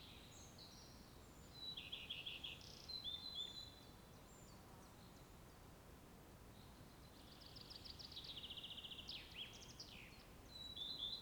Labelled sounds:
Common Redstart (Phoenicurus phoenicurus)
- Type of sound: song